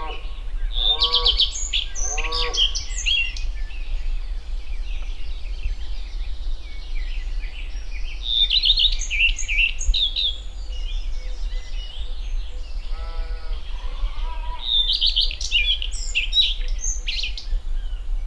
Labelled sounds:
Common Redstart (Phoenicurus phoenicurus)
- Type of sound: song